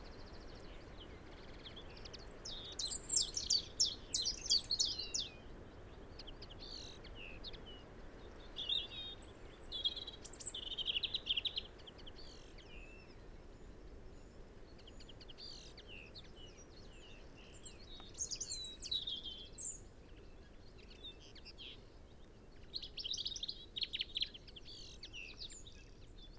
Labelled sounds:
Common Chiffchaff (Phylloscopus collybita)
- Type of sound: song
- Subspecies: collybita
- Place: Ryedale District (near West Lutton), North Yorkshire, England, United Kingdom
- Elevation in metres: 100
- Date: 2022-04-16 06:30